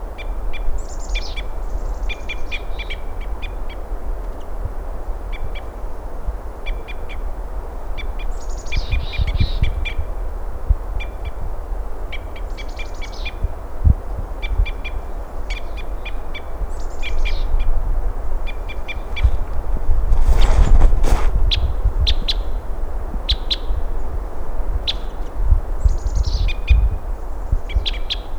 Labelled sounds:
Red Crossbill (Loxia curvirostra)